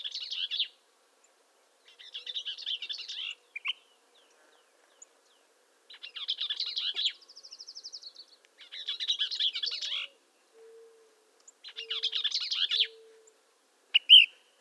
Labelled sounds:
Ash-throated Flycatcher (Myiarchus cinerascens)
- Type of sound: call